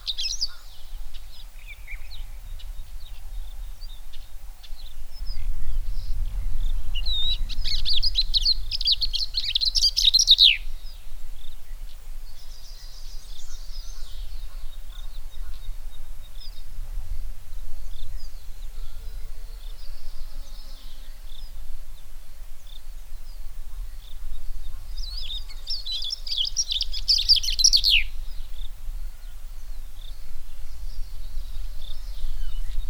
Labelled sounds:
Cape Grassbird (Sphenoeacus afer)
- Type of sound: song